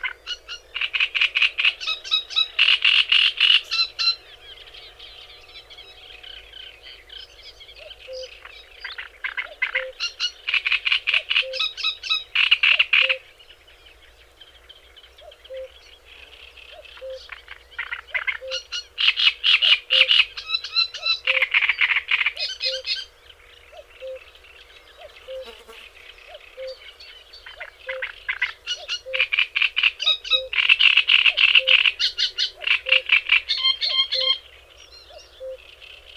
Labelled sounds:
Great Reed Warbler (Acrocephalus arundinaceus)
- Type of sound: song